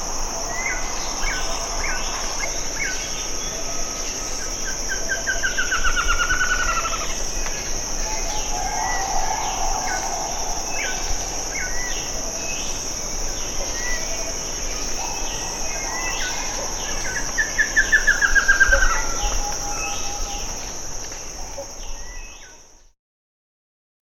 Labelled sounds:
Scarlet-rumped Trogon (Harpactes duvaucelii)
- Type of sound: song